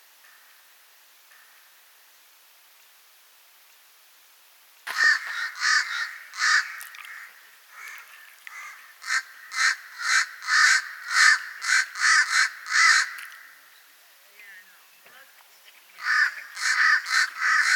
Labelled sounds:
Hispaniolan Palm Crow (Corvus palmarum)
- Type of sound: call
- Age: adult
- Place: Distrito Municipal de Bahoruco (near Barahona), Municipio Santa Cruz de Barahona, Barahona Province, Dominican Republic
- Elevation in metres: 1000
- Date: 2023-03-01 08:00
- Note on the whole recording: Small group calling regularly from top branches of several tall trees on moderately steep mountain slope